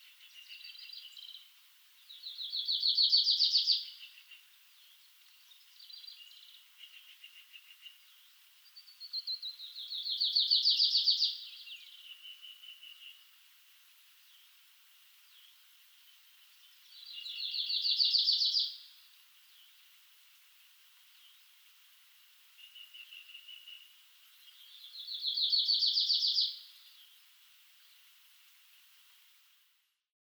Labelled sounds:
Grace's Warbler (Setophaga graciae)
- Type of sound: song